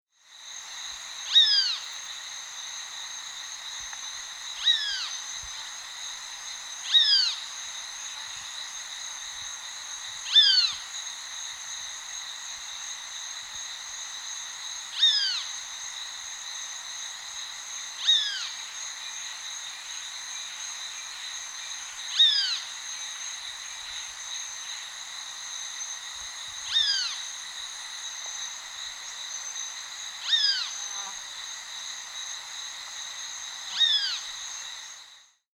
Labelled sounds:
Great Kiskadee (Pitangus sulphuratus)
- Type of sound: call
- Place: Reserva Natural Palmarí, Río Javarí, Amazonas, Brazil
- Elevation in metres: 50
- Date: 2010-08-05 12:00